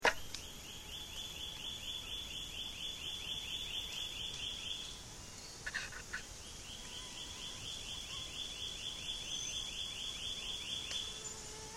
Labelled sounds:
Grey-chested Greenlet (Hylophilus semicinereus)
- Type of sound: song
- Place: Tocantins, Brazil
- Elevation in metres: 220
- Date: 2009-02-24 07:00